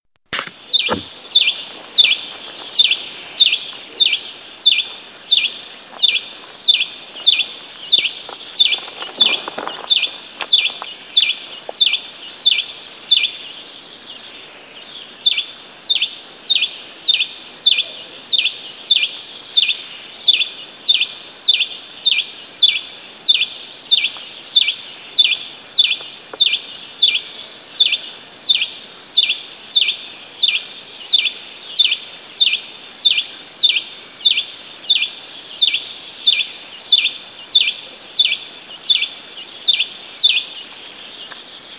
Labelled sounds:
Orange-throated Tanager (Wetmorethraupis sterrhopteron)
- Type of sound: dawn song
- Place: Miazi, Zamora-Chinchipe, Ecuador
- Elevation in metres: 940
- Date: 2011-08-15 6:00
- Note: Same bird as XC86219